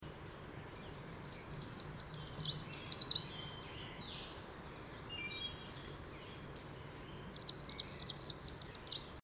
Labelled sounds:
Northern Parula (Setophaga americana)
- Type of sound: drumming, song
- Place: Pelee (near Leamington), Essex County, Ontario, Canada
- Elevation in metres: 180
- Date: 2019-05-17 15:00